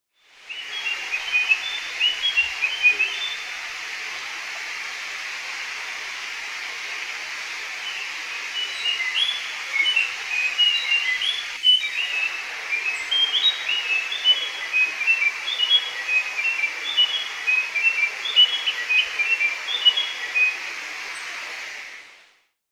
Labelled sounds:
Munchique Wood Wren (Henicorhina negreti)
- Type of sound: song
- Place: Road from Urrao to Carmen del Atrato, Antioquia, Colombia
- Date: 2011-02-08 10:00